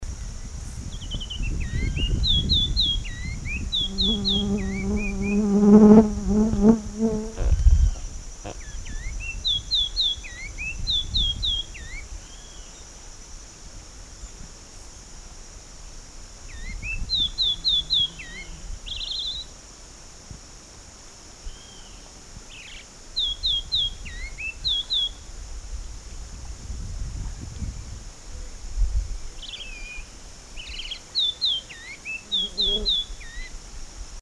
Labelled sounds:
Masked Gnatcatcher (Polioptila dumicola)
- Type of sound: song
- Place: Rio Aguapeí, SP, Brazil
- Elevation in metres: 675